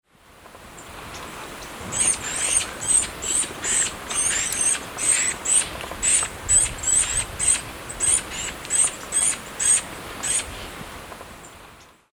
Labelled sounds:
Rufous Wren (Cinnycerthia unirufa)
- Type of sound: begging? calls
- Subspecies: unibrunnea
- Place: Pichincha: Yanacocha, Volcán Pichincha, Ecuador
- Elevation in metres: 3500